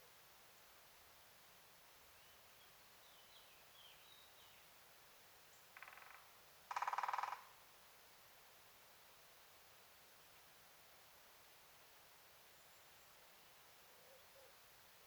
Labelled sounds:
Great Spotted Woodpecker (Dendrocopos major)